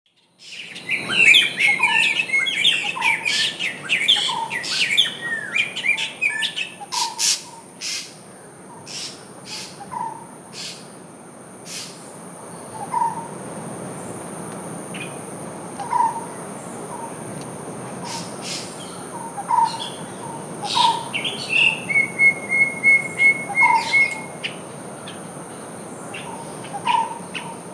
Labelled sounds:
White-bellied Drongo (Dicrurus caerulescens)
- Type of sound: call
- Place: Balapitiya (near Kosgoda), Galle, Southern Province, Sri Lanka
- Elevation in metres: 10
- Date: 2021-03-14 06:00